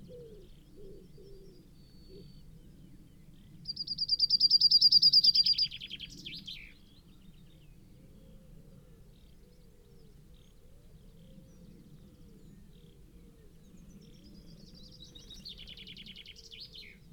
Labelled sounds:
Yellowhammer (Emberiza citrinella)